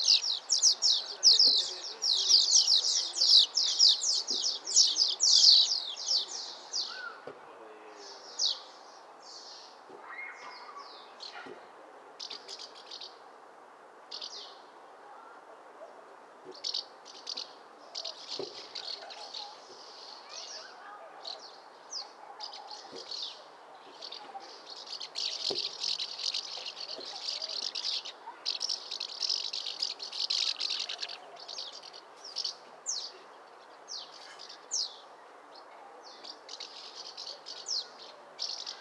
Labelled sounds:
Common House Martin (Delichon urbicum)
- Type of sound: flight call